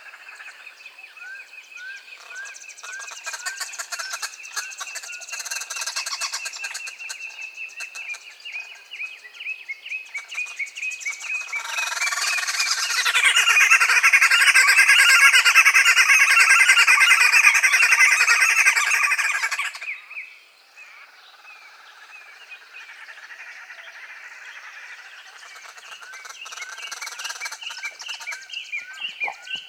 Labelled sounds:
Common Scimitarbill (Rhinopomastus cyanomelas)
- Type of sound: call